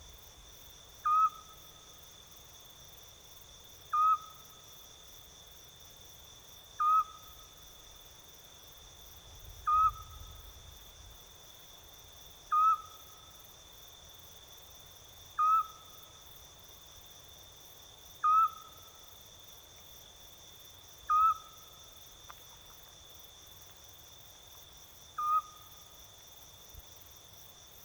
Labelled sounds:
Eurasian Scops Owl (Otus scops)
- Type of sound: song